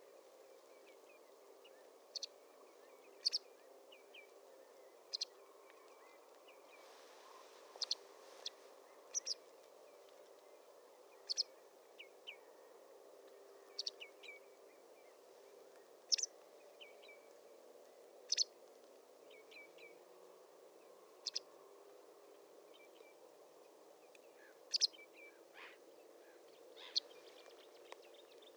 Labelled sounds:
White Wagtail (Motacilla alba)
- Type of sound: call